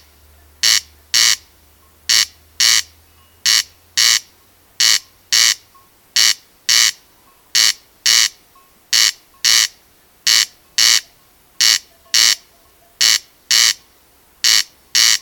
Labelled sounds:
Corn Crake (Crex crex)
- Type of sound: song